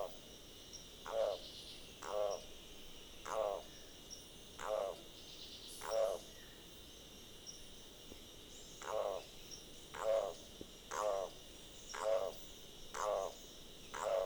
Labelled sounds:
Spot-billed Toucanet (Selenidera maculirostris)
- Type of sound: song